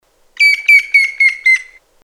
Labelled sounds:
Grey-headed Woodpecker (Picus canus)
- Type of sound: song
- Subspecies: canus
- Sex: male
- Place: Gmina Stary Brus (near Kołacze), Powiat włodawski, Lubelskie, Poland
- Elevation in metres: 160
- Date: 2016-02-28 15:00